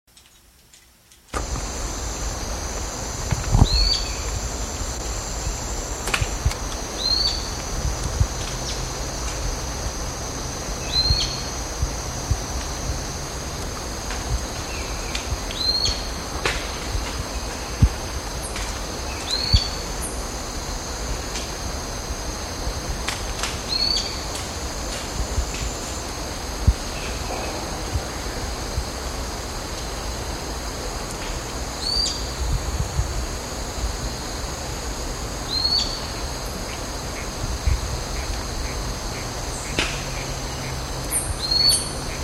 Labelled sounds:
White-lored Tyrannulet (Ornithion inerme)
- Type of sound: song
- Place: Manu Wildlife Centre, Madre de Dios, Peru
- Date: 2000-07-15 9:55